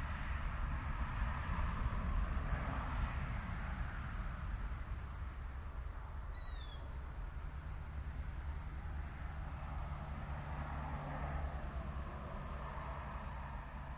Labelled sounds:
Long-eared Owl (Asio otus)
- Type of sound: begging call